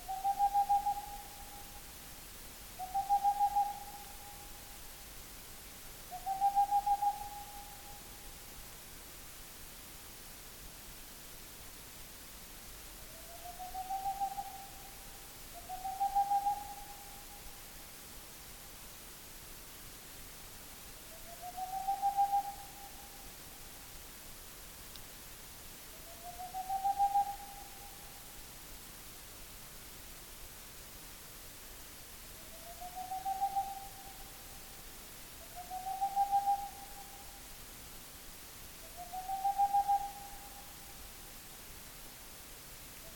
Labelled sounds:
Boreal Owl (Aegolius funereus)
- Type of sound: song